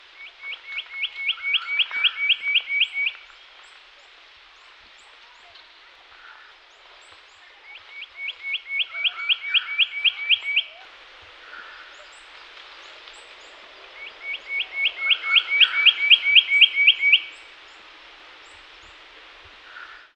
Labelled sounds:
Spotted Quail-thrush (Cinclosoma punctatum)
- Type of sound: call, song
- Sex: male
- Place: Dharug National Park, NSW, Australia
- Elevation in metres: 220
- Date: 2017-05-06 14:30
- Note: Male calling from raised perched